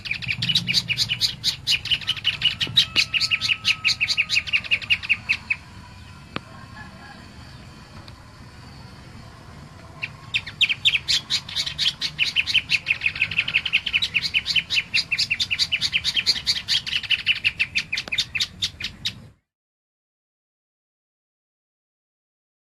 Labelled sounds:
Band-tailed Hornero (Furnarius figulus)
- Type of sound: song/dueto